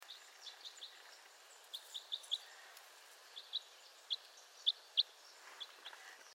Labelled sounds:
Red Crossbill (Loxia curvirostra)
- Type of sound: call
- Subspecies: stricklandi
- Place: Crest Trail, Chiricahua Mountains, United States
- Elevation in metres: 2600
- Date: 2020-08-25 08:43
- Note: Type 6; flying over; ID on call/shape only; recent variation with an extra down jag on note